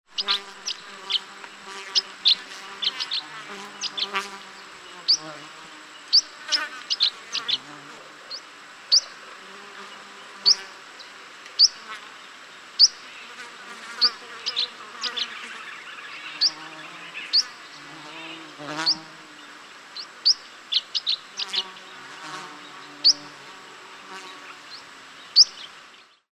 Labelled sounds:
Yellow-bellied Hyliota (Hyliota flavigaster)
- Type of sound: call
- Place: Kasanka National Park, Northern Province, Zambia
- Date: 2016-09-21 16:30